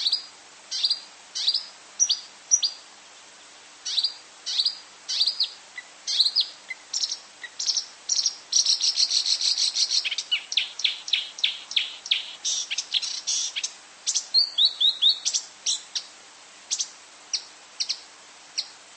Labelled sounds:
Marsh Warbler (Acrocephalus palustris)
- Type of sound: song